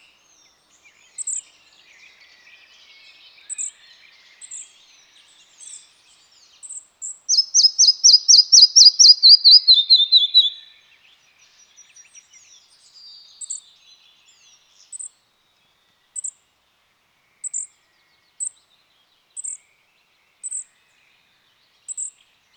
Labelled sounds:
Red-breasted Flycatcher (Ficedula parva)
- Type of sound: song